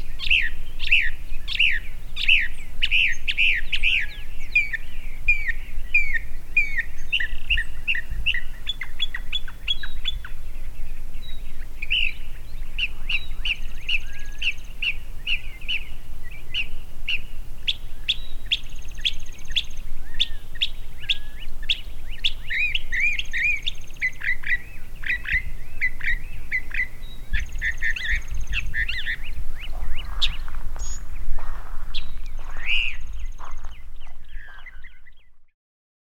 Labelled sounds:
Northern Mockingbird (Mimus polyglottos)
- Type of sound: song